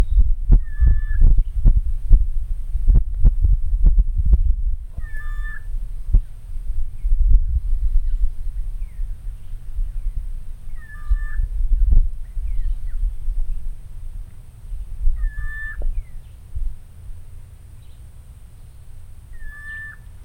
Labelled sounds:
Lesser Ground Cuckoo (Morococcyx erythropygus)
- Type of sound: call
- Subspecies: erythropygus
- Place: Orotina area, Costa Rica
- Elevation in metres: 50
- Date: 2022-04-24 08:00